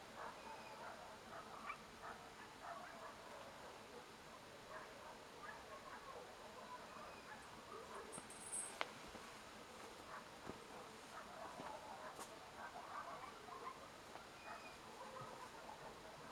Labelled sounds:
Long-eared Owl (Asio otus)
- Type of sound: call